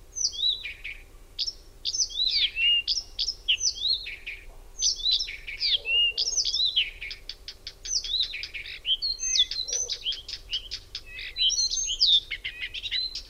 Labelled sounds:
Blyth's Reed Warbler (Acrocephalus dumetorum)